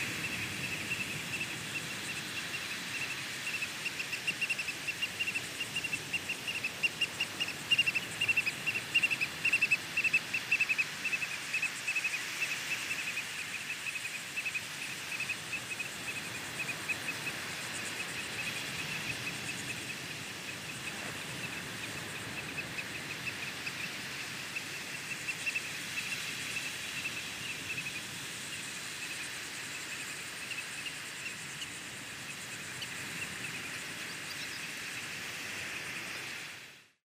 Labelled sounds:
American Oystercatcher (Haematopus palliatus)
- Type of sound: flight call